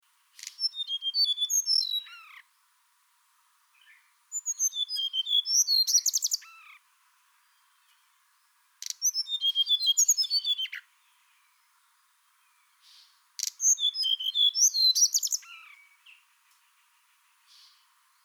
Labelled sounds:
Tickell's Blue Flycatcher (Cyornis tickelliae)
- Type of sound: call, song
- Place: Aldona, North Goa, Goa, India
- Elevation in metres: 0
- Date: 2012-06-07 18:25